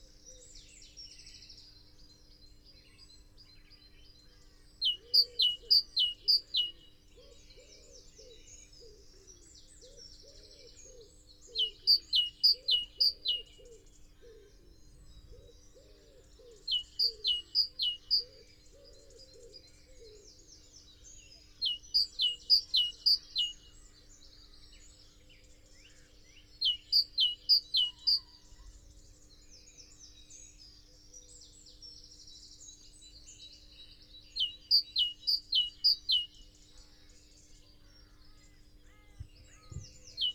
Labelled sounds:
Great Tit (Parus major)